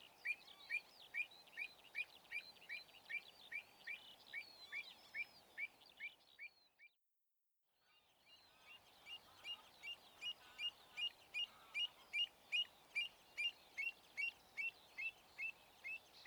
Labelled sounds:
Pied Avocet (Recurvirostra avosetta)
- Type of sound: alarm call